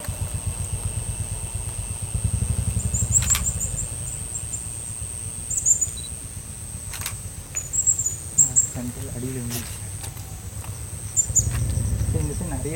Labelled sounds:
Vernal Hanging Parrot (Loriculus vernalis)
- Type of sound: call, flight call
- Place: Vythiry (near Pookode), Wayanad, Kerala, India
- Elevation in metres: 850
- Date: 2019-08-31 17:30